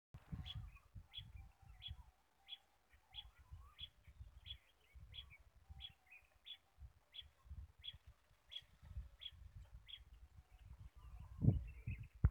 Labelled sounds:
Lesser Honeyguide (Indicator minor)
- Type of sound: song
- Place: kwakilusu, oloitoktok, Kenya
- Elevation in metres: 1400
- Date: 2017-10-22 09:24